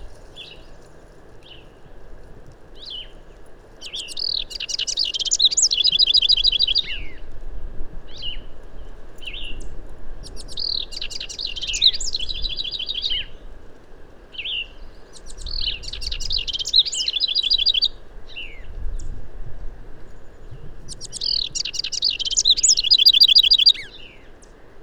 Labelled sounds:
House Wren (Troglodytes aedon)
- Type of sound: song